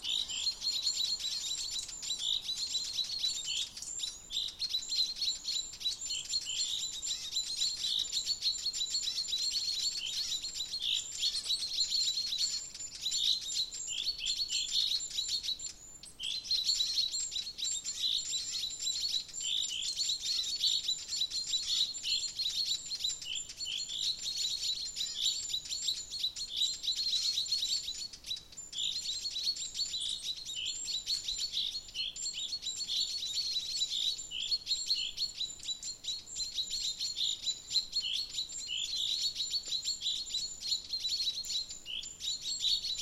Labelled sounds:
Common Chaffinch (Fringilla coelebs)
- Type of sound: alarm call